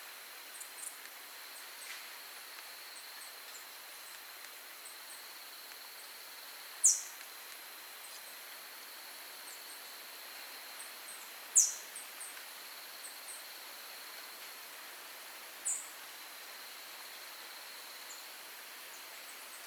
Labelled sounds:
Rusty-winged Barbtail (Premnornis guttuliger)
- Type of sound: call